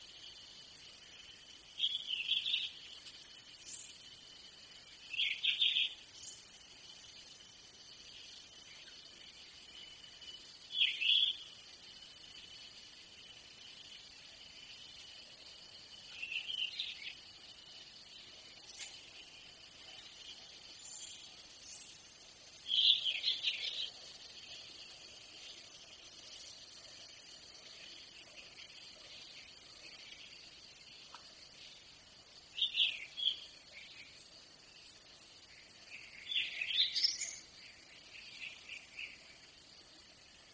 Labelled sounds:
Yellow-rumped Flycatcher (Ficedula zanthopygia)
- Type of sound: song
- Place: Way Kambas NP, Lampung, Sumatra, Indonesia
- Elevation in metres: 30
- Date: 2015-03-06 09:30